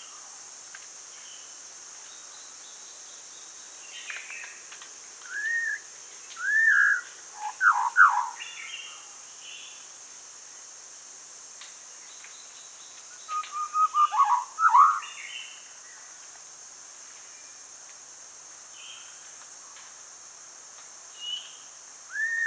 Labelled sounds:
Andaman Shama (Copsychus albiventris)
- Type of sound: song